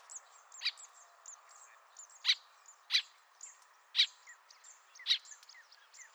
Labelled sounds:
Little Tern (Sternula albifrons)
- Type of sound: call
- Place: Arrondissement de Perpignan (near Salses-le-Château), Pyrénées-Orientales, Occitanie, France
- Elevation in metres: 0
- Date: 2022-05-12 09:27